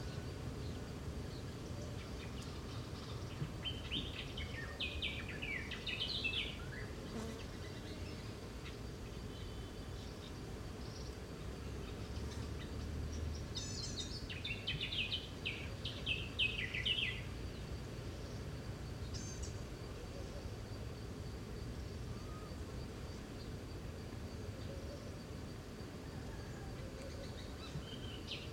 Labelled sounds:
Moustached Grass Warbler (Melocichla mentalis)
- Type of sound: song
- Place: Jos Jarawa, Jos North, Plateau, Nigeria
- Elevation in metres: 1300
- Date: 2019-09-18 16:40